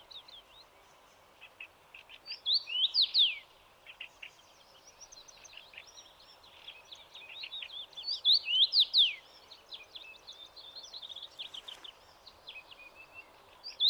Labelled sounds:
Common Rosefinch (Carpodacus erythrinus)
- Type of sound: song